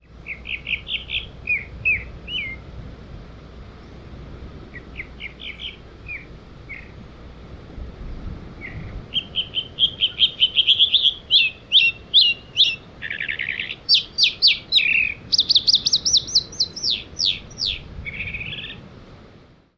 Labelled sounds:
Chalk-browed Mockingbird (Mimus saturninus)
- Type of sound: song
- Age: adult
- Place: São Francisco do Sul, São Francisco do Sul, Santa Catarina, Brazil
- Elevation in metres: 100
- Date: 2023-04-16 14:05
- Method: in the hand